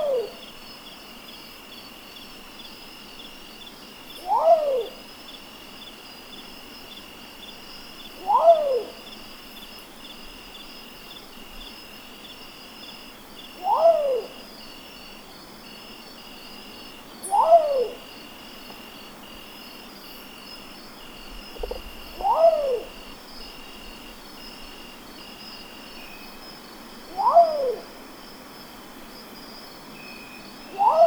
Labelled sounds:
Long-tailed Potoo (Nyctibius aethereus)
- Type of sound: canto